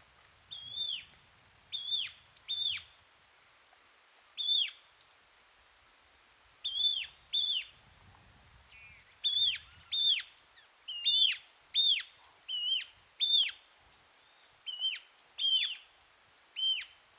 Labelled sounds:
Stripe-backed Antbird (Myrmorchilus strigilatus)
- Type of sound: song